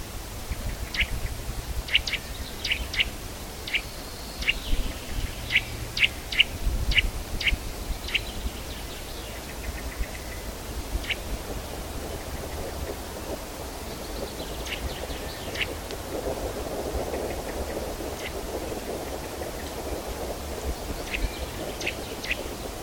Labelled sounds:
Eurasian Nuthatch (Sitta europaea)
- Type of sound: alarm call